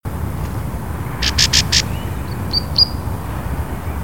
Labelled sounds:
Karoo Prinia (Prinia maculosa)
- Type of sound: call
- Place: Stellenbosch, Cape Winelands, Western Cape, South Africa
- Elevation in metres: 130
- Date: 2016-01-27 08:30